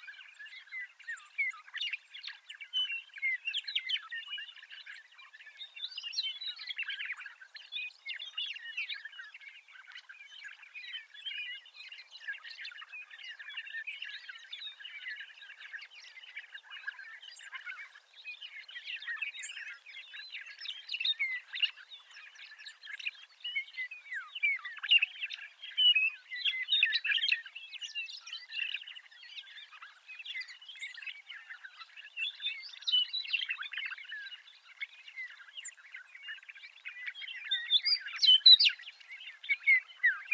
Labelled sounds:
Western Meadowlark (Sturnella neglecta)